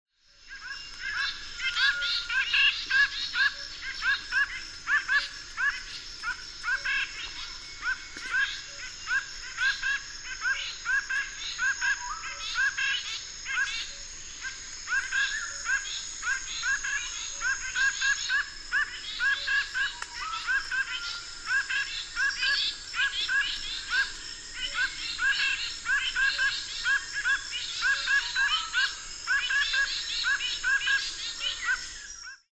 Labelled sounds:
Xavier's Greenbul (Phyllastrephus xavieri)
- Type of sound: call
- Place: Semuliki National Park, Bundibugyo, Western Region, Uganda
- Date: 2022-06-21 07:00